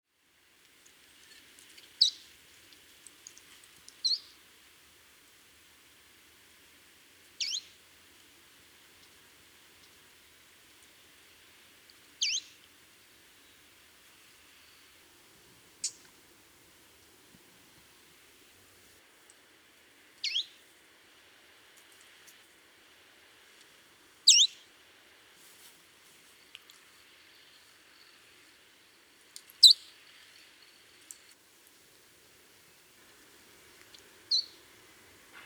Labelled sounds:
Pallas's Leaf Warbler (Phylloscopus proregulus)
- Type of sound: call
- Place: Højen Fyr, Skagen, Frederikshavn Municipality, North Denmark Region, Denmark
- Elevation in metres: 0
- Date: 2022-10-31 11:00
- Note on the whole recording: A rare visitor to the top of Denmark